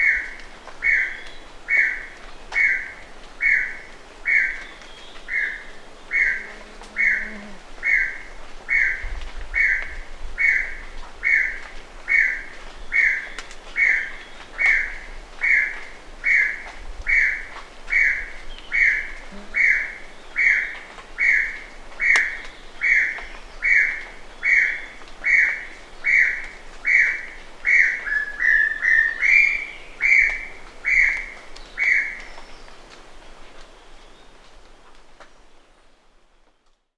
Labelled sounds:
Tawny-breasted Tinamou (Nothocercus julius)
- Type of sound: song